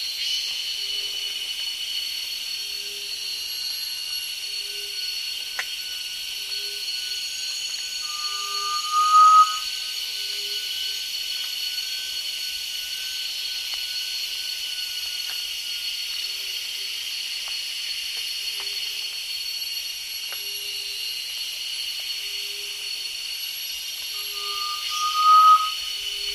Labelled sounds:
Garnet Pitta (Erythropitta granatina)
- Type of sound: song